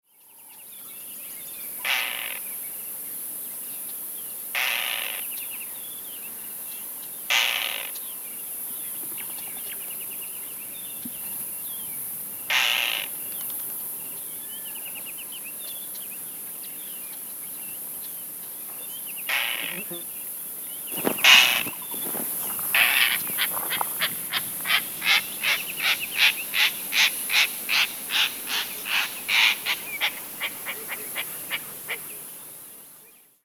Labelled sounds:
Lilac-breasted Roller (Coracias caudatus)
- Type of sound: call, flight call
- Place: Bushwillow Estate, Vaalkop Dam Nature Reserve, near Beestekraal, North West, South Africa
- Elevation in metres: 1000
- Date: 2016-01-02 06:30
- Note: A bird calling raucously from a telephone pole, then launching into a display flight over the canopy